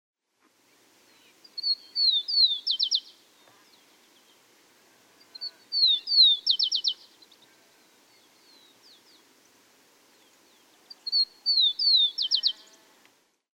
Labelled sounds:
Rufous-collared Sparrow (Zonotrichia capensis)
- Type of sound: song
- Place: Sierra Baguales, XII Regiòn, Chile
- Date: 2018-12-14 07:00